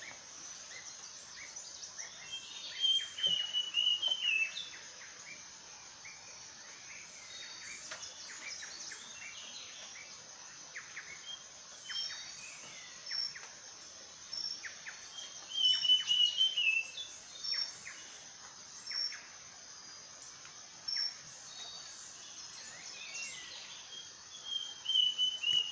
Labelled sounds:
Blue-black Grosbeak (Cyanoloxia cyanoides)
- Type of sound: song
- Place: El Valle de Antón, Coclé Province, Panama
- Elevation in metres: 600
- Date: 2021-06-27 08:02
- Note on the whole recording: Creek in background